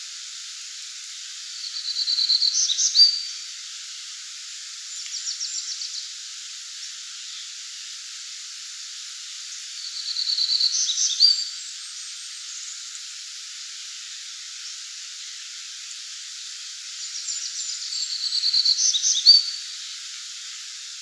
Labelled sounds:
Hermit Warbler (Setophaga occidentalis)
- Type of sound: song
- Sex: male
- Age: adult
- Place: Dora Ridge Road, Dora, Coos County, Oregon, United States
- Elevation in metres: 190
- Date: 2021-05-30 09:35
- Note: Recorded with Sansung S20 using RecForge II app. Edited with Raven Lite Software